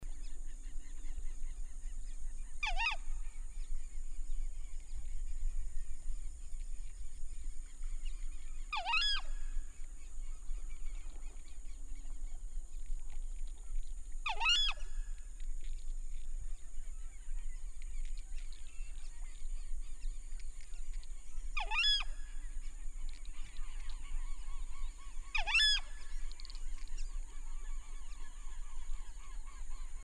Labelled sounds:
Southern Screamer (Chauna torquata)
- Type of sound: call
- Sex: female
- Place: Barba Azul Nature Reserve, Bolivia
- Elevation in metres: 180
- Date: 2011-03-28